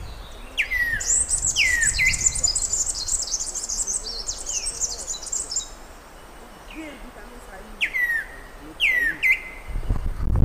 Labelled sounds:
Newton's Sunbird (Anabathmis newtonii)
- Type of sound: song
- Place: Monte Carmo, Sao Tome
- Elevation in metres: 130
- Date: 2016-08-10 11:43